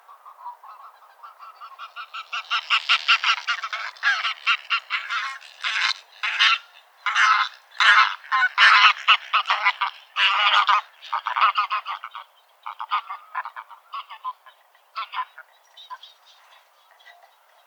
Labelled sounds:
Greylag Goose (Anser anser)
- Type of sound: alarm call, flight call
- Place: Grosseto, Provincia di Grosseto, Toscana, Italy
- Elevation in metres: 0
- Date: 2014-12-06 15:30